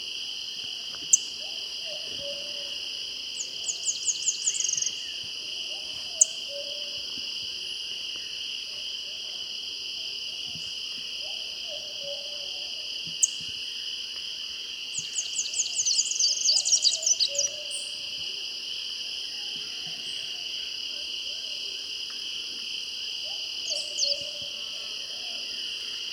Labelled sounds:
Slate-throated Whitestart (Myioborus miniatus)
- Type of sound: call, song
- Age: adult
- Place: Plataforma, San Martin, Peru
- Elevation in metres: 1600
- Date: 2022-11-09 08:30